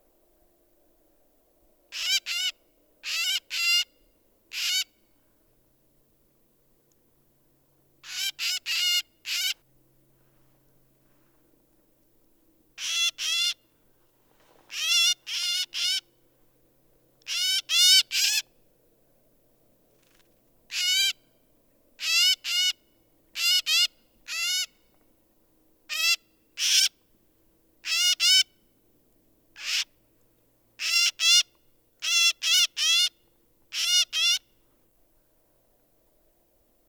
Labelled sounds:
Northern Shrike (Lanius borealis)